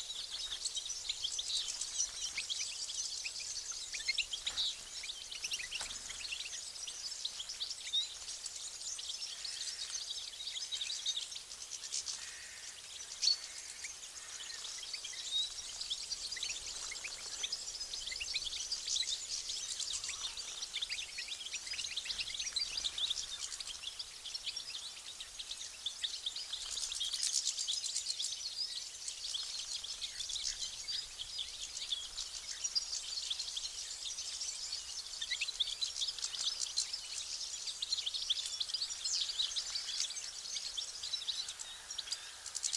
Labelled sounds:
European Goldfinch (Carduelis carduelis)